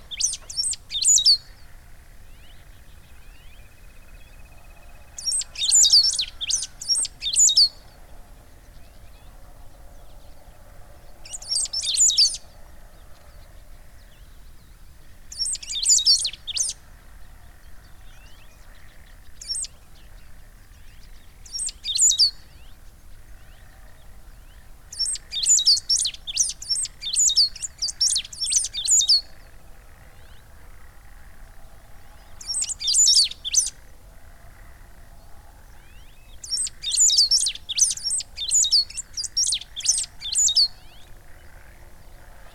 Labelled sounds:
Pampa Finch (Embernagra platensis)
- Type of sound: song